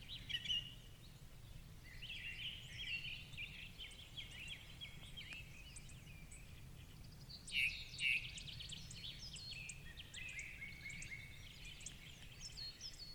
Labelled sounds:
Ring Ouzel (Turdus torquatus)
- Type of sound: Song